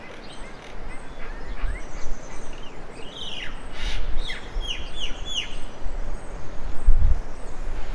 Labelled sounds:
Crested Myna (Acridotheres cristatellus)
- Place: Costa da Caparica (near Santo António de Caparica), Almada, Setúbal, Portugal
- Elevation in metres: 0
- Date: 2020-04-04 18:00